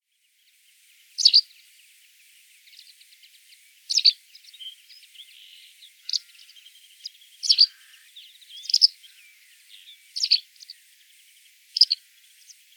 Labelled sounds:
White Wagtail (Motacilla alba)
- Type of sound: call, song
- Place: Helmsand, Elpersbüttel, Dithmarschen, Germany
- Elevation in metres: 1
- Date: 2011-05-06
- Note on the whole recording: at the dike of the marshland